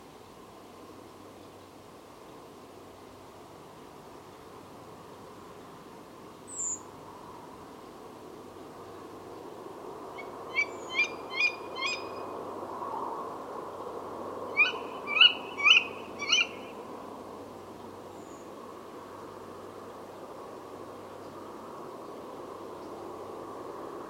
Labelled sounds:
Redwing (Turdus iliacus)
- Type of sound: call, flight call, nocturnal flight call
- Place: Great Britain (near Meppershall), Central Bedfordshire, England, United Kingdom
- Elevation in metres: 70
- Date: 2020-11-04 23:56
- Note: Recorder runs all night in garden. No modification to recording, but 300Hz low-cut filter set on recorder. 3 x Redwing calls and a very close Tawny Owl